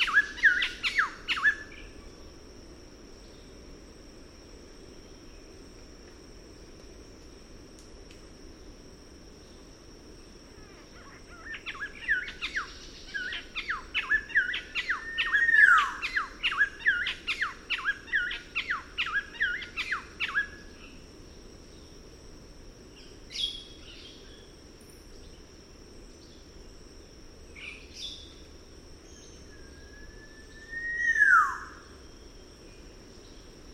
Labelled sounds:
Tanimbar Friarbird (Philemon plumigenis)
- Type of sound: song
- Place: Tanimbar, nr Kormomolin, Yamdena Island, Maluku, Indonesia
- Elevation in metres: 90
- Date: 2017-08-08 10:30